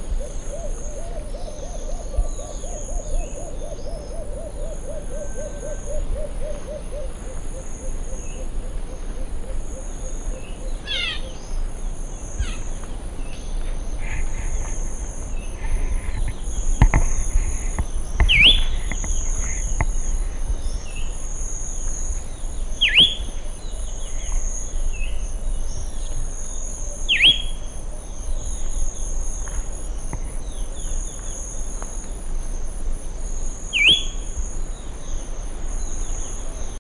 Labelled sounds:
Micronesian Starling (Aplonis opaca)
- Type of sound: call